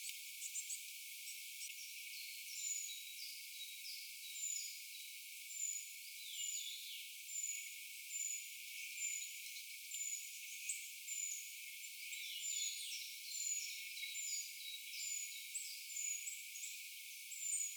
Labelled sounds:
Eurasian Treecreeper (Certhia familiaris)
- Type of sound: call